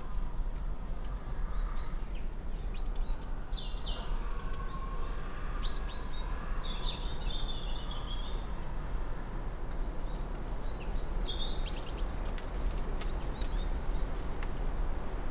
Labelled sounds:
Long-tailed Tit (Aegithalos caudatus)
- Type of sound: call